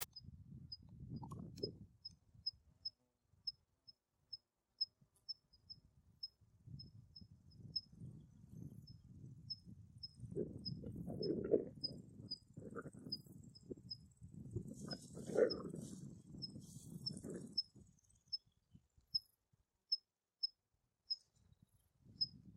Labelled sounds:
Water Pipit (Anthus spinoletta)
- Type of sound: alarm call
- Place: San Lorenzo in banale, Provincia di Trento, Trentino-Alto Adige, Italy
- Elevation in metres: 1600
- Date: 2012-06-30 14:00